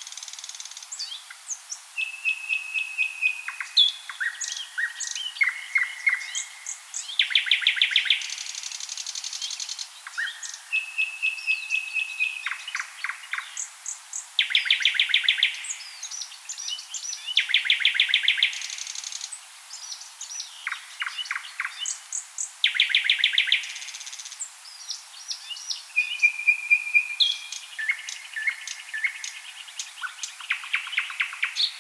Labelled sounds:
Thrush Nightingale (Luscinia luscinia)
- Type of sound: song